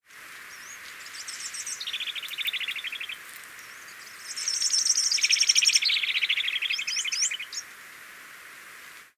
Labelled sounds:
Rufous-eared Brushfinch (Atlapetes rufigenis)
- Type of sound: call
- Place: Llanganuco lake area, Ancash, Peru
- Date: 2008-07-25 08:00
- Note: ID certainty 100%. (Archiv. tape 532 side A track 49 seq. A)